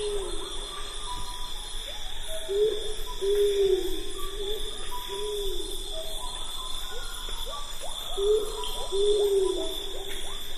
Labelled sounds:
Bornean Ground Cuckoo (Carpococcyx radiceus)
- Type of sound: song